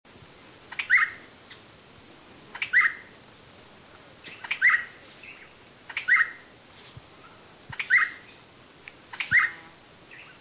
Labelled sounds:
Long-billed Wren (Cantorchilus longirostris)
- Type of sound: call
- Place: Brazil Boraceia Biological Station, SP state, Brazil
- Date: 1993-07-08